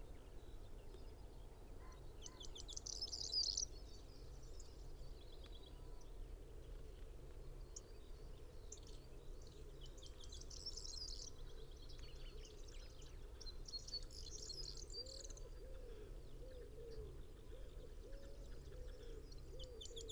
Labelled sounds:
Corn Bunting (Emberiza calandra)
- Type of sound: song